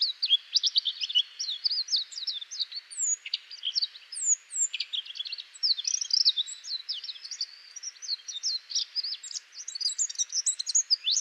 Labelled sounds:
Warbling White-eye (Zosterops japonicus)
- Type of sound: song